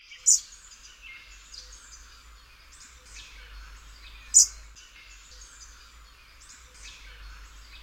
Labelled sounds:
Song Thrush (Turdus philomelos)
- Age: juvenile
- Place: Białowieża, Podlaskie Voivodeship, Poland
- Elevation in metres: 150
- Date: 2011-05-21 07:00